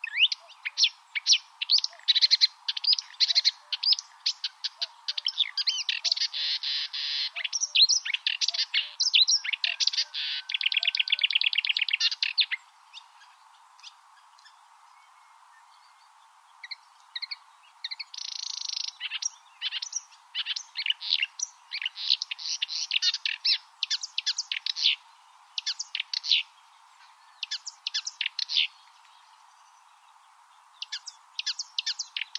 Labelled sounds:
Marsh Warbler (Acrocephalus palustris)
- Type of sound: song